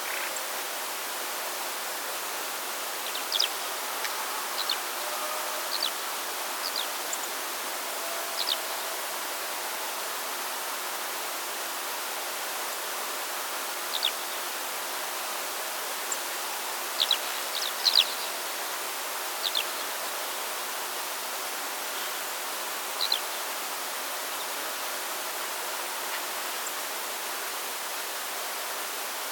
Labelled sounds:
Eurasian Skylark (Alauda arvensis)
- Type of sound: nocturnal flight call